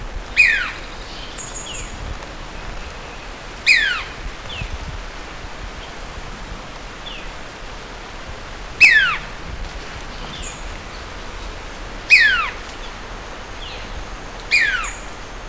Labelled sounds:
Cocoa Woodcreeper (Xiphorhynchus susurrans)
- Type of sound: Call
- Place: Canopy Tower, Panama
- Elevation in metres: 240
- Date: 2000-12-26
- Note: Thanks to several contributors who identified this call in the Mysteries forum